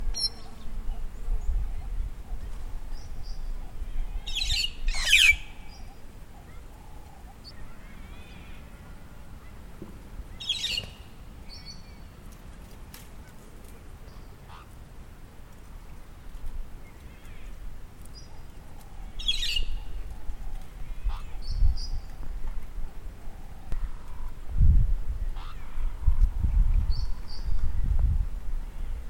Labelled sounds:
White-headed Buffalo Weaver (Dinemellia dinemelli)
- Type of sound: call
- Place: Manyoni, Singida, Tanzania
- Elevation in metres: 1400
- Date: 2014-07-25 15:40
- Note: Several intervals shortened